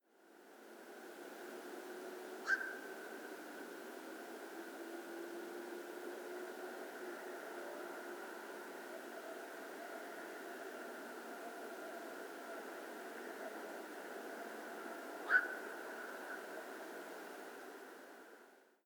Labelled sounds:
Black-crowned Night Heron (Nycticorax nycticorax)
- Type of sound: flight call
- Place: Tychy Hetmańska (near Tychy), Tychy, śląskie, Poland
- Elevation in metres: 260
- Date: 2019-08-18 00:08